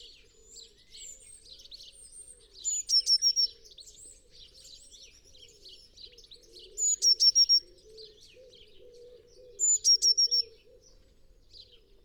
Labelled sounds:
Eurasian Blue Tit (Cyanistes caeruleus)
- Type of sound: call